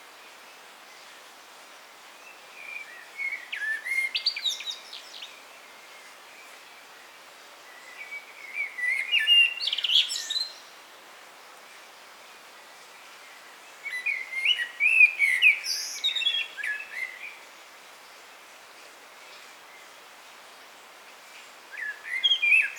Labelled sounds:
Common Blackbird (Turdus merula)
- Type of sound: song